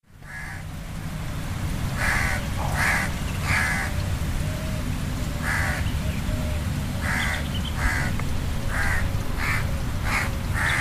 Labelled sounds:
House Crow (Corvus splendens)
- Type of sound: call
- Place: Mushreef Palace Gardens, United Arab Emirates
- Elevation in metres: 10
- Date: 2014-09-05 10:00
- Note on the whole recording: Four birds agitated by recorder in low palms in urban park